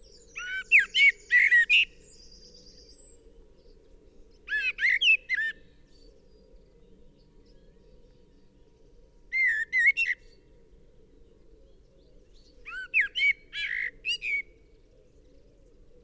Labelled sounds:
Common Blackbird (Turdus merula)
- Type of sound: song